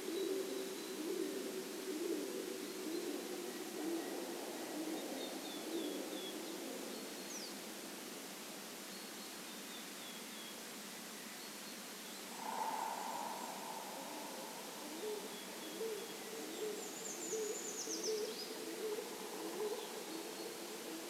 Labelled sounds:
Stock Dove (Columba oenas)